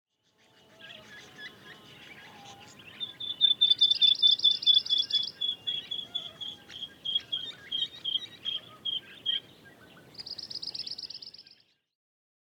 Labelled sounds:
White-browed Treecreeper (Climacteris affinis)
- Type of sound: song
- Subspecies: affinis
- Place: Paroo Darling National Park, New South Wales, Australia
- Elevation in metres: 120
- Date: 2020-09-02 07:30